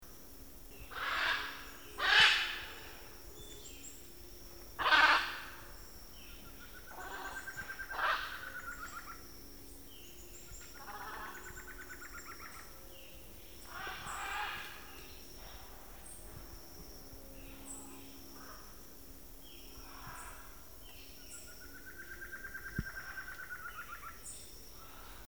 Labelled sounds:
Blue-and-yellow Macaw (Ara ararauna)
- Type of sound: call
- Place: Caracaraí, Roraima, Brazil
- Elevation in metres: 50
- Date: 2022-01-11 07:41